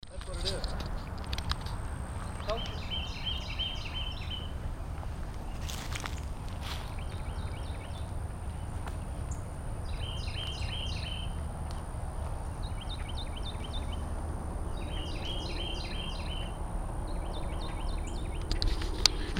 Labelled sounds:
Carolina Wren (Thryothorus ludovicianus)
- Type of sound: call
- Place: Llano Estero Grande State Park, Weslaco, Hidalgo, Texas, United States
- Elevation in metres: 20
- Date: 2016-01-25 14:30
- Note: We heard these birds calling back and forth but could not see them. It was in the volunteer RV area beside the park. The habitat is trees and dense undergrowth with mixed lawns. Lots of citrus trees, bouganvilla